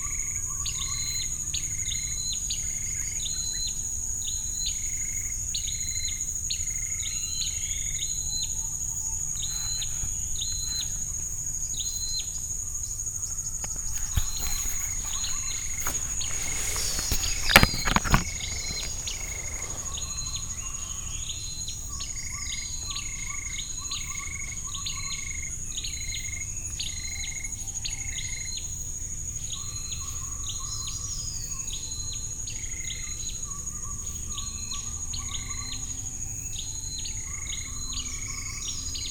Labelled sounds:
Dark-necked Tailorbird (Orthotomus atrogularis)
- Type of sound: song